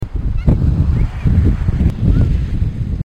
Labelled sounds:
New Zealand Plover (Charadrius obscurus)
- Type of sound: call
- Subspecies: aquilonius
- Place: Whangaparaoa, Auckland, Auckland, New Zealand
- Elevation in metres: 0
- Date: 2013-11-30 14:00
- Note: A bird calling three times on a beach in strong wind